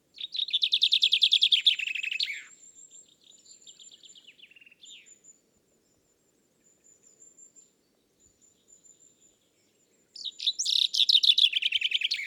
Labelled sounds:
Common Chaffinch (Fringilla coelebs)
- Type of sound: song